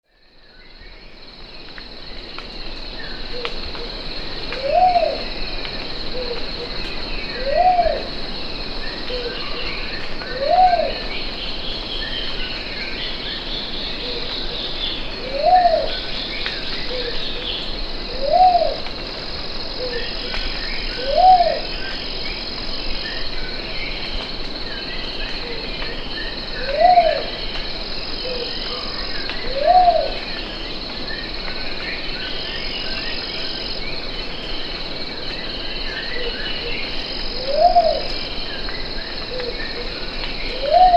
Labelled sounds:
Philippine Cuckoo-Dove (Macropygia tenuirostris)
- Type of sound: song
- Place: Hamut, Baliuag, Sierra Madre Mountains, Luzon, Philippines
- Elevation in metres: 1200